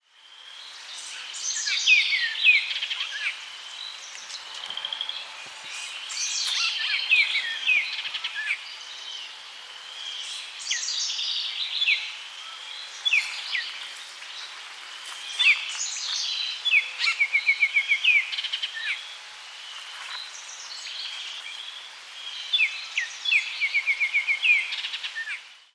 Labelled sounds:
Baltimore Oriole (Icterus galbula)
- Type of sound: song
- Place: Tamarack Ranch SWA, E Sector, Logan County, Colorado, United States
- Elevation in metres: 1100
- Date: 2017-05-24 8:45